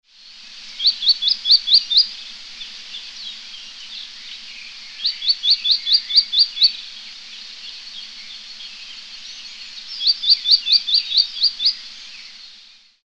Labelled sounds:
Masked Gnatcatcher (Polioptila dumicola)
- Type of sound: song
- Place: PN Pre-Delta, La Jaula, Entre Rios, Argentina
- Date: 2006-04-11